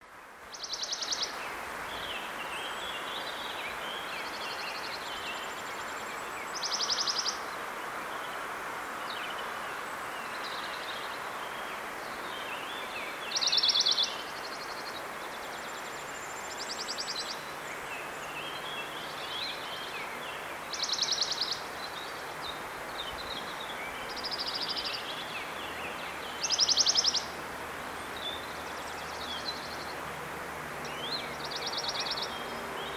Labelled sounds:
Western Bonelli's Warbler (Phylloscopus bonelli)
- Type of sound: call, song
- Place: Belca, Jesenice, Slovenia
- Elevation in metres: 800
- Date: 2021-06-05 07:30